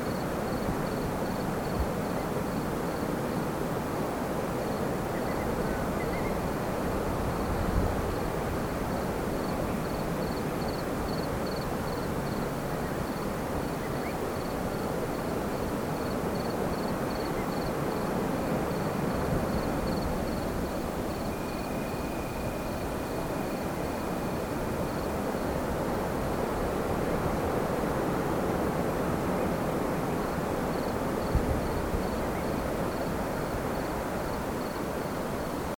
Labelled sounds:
Barolo Shearwater (Puffinus baroli)